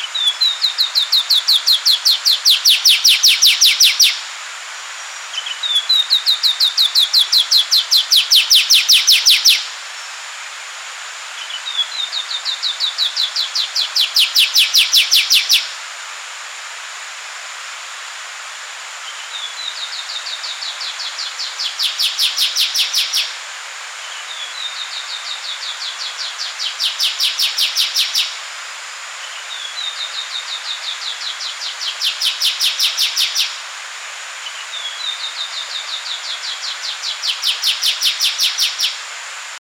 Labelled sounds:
Buff-rumped Warbler (Myiothlypis fulvicauda)
- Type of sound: song